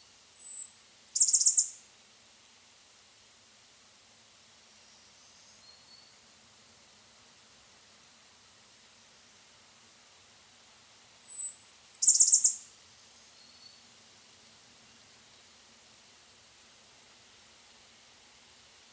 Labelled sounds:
Blackburnian Warbler (Setophaga fusca)
- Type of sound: song